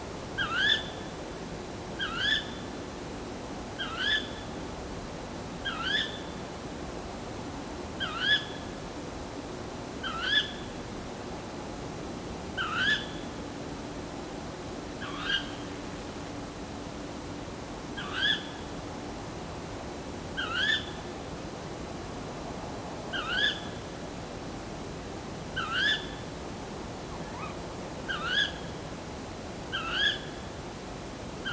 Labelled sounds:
Tawny Owl (Strix aluco)